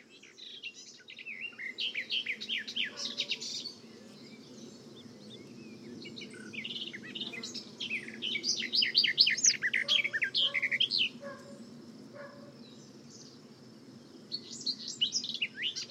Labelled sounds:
Garden Warbler (Sylvia borin)
- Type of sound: song